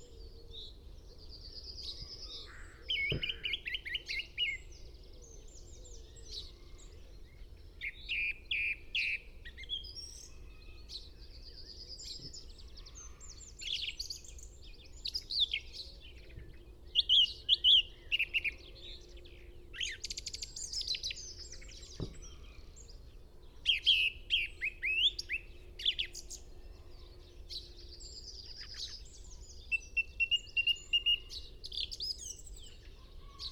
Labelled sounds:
Song Thrush (Turdus philomelos)
- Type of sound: song